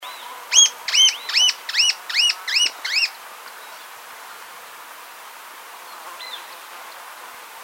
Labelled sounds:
Pied-crested Tit-Tyrant (Anairetes reguloides)
- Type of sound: song
- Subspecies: albiventris
- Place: Santa Eulalia road, Lima, Peru
- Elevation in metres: 2600
- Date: 2005-07-03 07:00